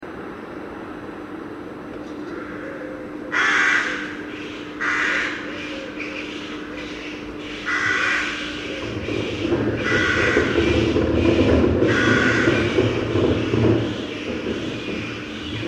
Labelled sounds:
Rook (Corvus frugilegus)
- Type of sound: begging call, call
- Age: juvenile
- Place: Lyon, Rhône, Auvergne-Rhône-Alpes, France
- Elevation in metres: 170
- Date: 2020-04-24 07:00
- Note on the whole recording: Jeunes au nid